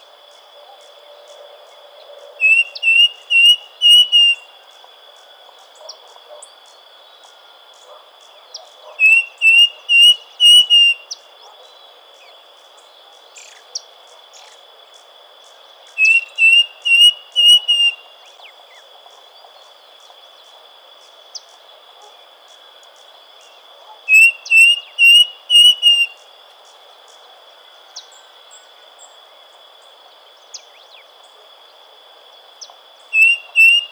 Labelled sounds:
Striped Cuckoo (Tapera naevia)
- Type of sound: song